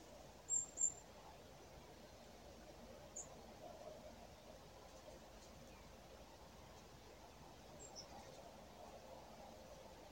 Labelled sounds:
Common Firecrest (Regulus ignicapilla)
- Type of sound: call
- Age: adult
- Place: Kupina, Velika Kopanica, Općina Oprisavci, Brod-Posavina County, Croatia
- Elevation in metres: 80
- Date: 2021-12-21 13:00
- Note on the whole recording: three birds foraging in scrub; wintering